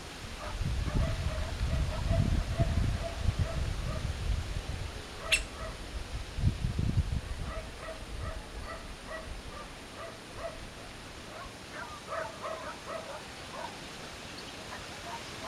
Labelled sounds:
Great Spotted Woodpecker (Dendrocopos major)
- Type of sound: call